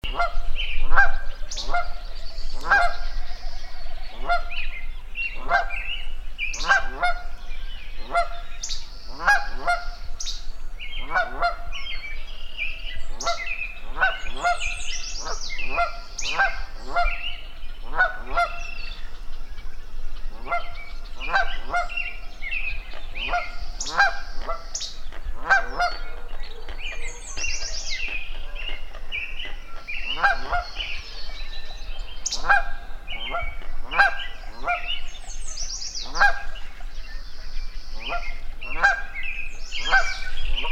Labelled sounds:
Canada Goose (Branta canadensis)
- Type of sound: call
- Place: 3 km south of Fishing Lake, SK, Canada
- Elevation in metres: 3
- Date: 2013-05-21 06:37